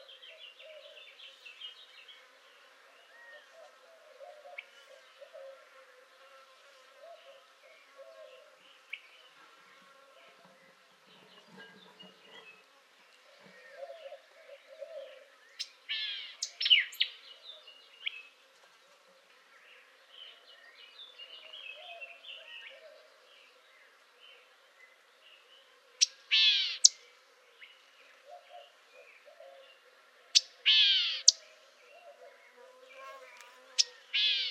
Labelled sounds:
White-eyed Vireo (Vireo griseus)
- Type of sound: song